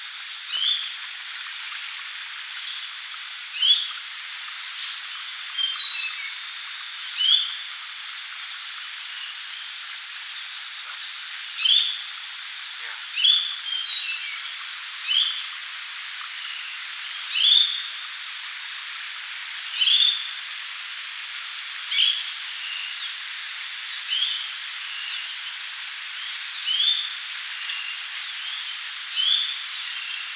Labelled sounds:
Buff-vented Bulbul (Iole crypta)
- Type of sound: call
- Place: Jemaja Timur, Kepulauan Anambas Regency, Riau Islands, Indonesia
- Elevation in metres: 30
- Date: 2023-06-23 17:43